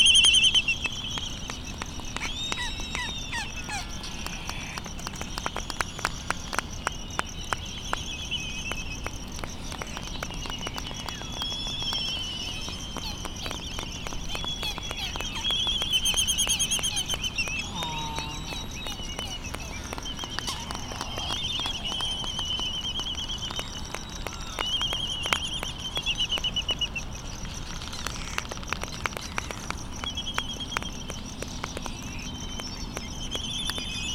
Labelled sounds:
Laysan Albatross (Phoebastria immutabilis)